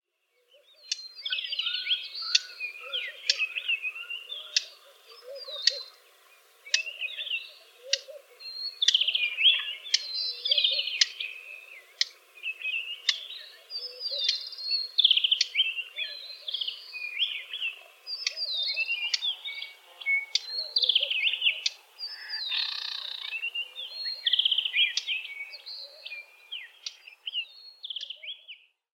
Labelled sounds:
Marsh Warbler (Acrocephalus palustris)
- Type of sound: call
- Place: City of Matlosana (near Klerksdorp), Southern DC, North West, South Africa
- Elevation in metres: 1400
- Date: 2022-02-26 06:30